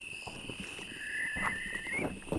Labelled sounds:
Western Barn Owl (Tyto alba)
- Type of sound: flight call
- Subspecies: alba
- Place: Montiano, Grosseto, Italy
- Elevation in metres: 180
- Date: 2007-09-18 20:13
- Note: one bird is flying near the border of a deciduous wood